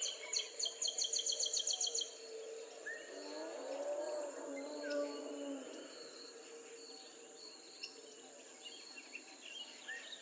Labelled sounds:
Yellow-billed Cuckoo (Coccyzus americanus)
- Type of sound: call